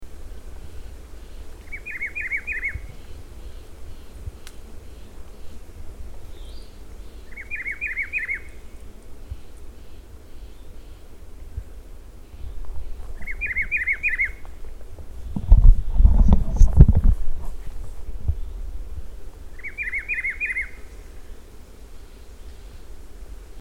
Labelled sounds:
Rufous-browed Peppershrike (Cyclarhis gujanensis)
- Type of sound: song
- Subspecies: ochrocephala
- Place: Forestal Belga (Cruce Caballero), San Pedro, Misiones, Argentina
- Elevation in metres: 420
- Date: 2019-10-11 10:00
- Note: BLL515-64B "AVES ARGENTINAS/AOP Inventario Fauna"